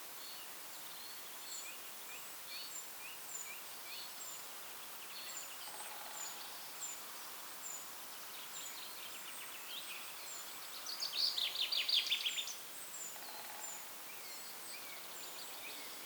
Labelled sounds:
Eurasian Treecreeper (Certhia familiaris)